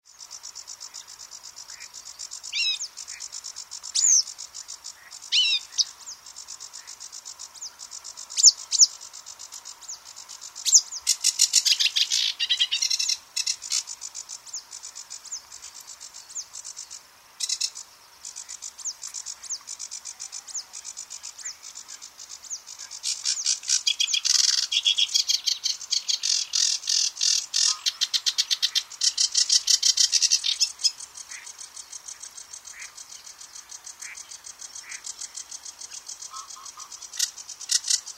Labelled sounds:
Sedge Warbler (Acrocephalus schoenobaenus)
- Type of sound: Song
- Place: Buytenpark dgp, Zoetermeer, ZH, Netherlands
- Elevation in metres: -5
- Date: 2012-07-25 05:20
- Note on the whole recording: Two singers. The focal one interupted, the one in the backgroudn continuous singing. Probably both unpaired. [52.074, 4.451]